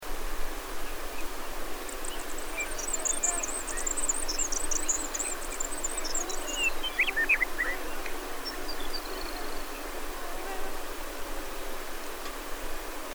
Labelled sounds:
Grasshopper Sparrow (Ammodramus savannarum)
- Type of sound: alternate song?
- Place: Chaplin Lake, SK, Canada
- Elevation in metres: 690
- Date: 2013-05-26 16:04
- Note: Given while perched. Recorded on a Marantz PMD661 recorder using a Sennheiser ME66 microphone